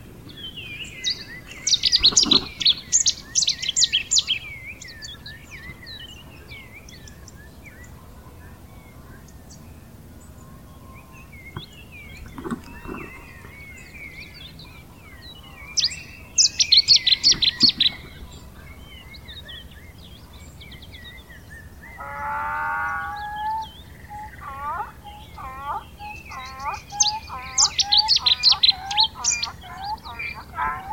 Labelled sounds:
Cetti's Warbler (Cettia cetti)
- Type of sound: song
- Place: Province de Chtouka Ait Baha, Souss Massa, Morocco
- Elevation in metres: 0
- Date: 2018-11-12 10:00